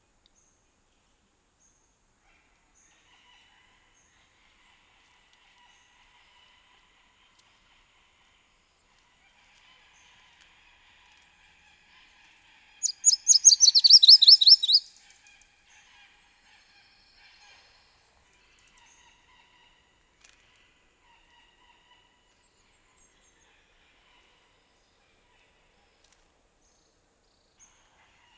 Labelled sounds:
Olive-capped Warbler (Setophaga pityophila)
- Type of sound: song